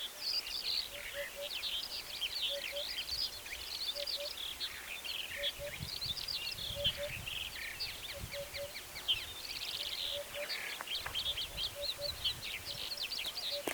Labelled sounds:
Eurasian Hoopoe (Upupa epops)
- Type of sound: song